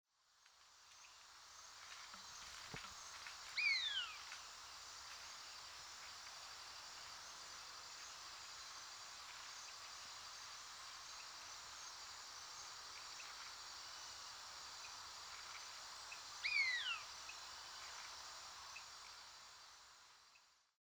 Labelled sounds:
Crane Hawk (Geranospiza caerulescens)
- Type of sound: call
- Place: Guaratiba, Rio de Janeiro, RJ, Brazil
- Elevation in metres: 10
- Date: 2020-11-07 08:22